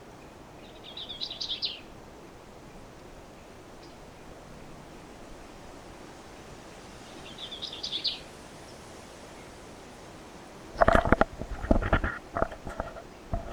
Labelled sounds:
Bell's Vireo (Vireo bellii)
- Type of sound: song